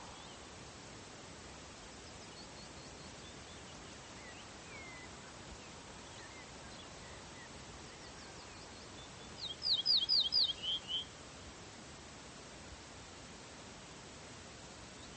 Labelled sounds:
Ortolan Bunting (Emberiza hortulana)
- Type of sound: song